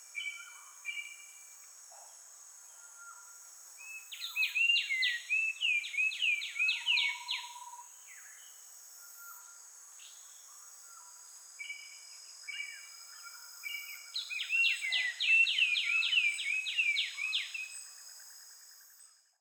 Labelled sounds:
Sooty-capped Babbler (Malacopteron affine)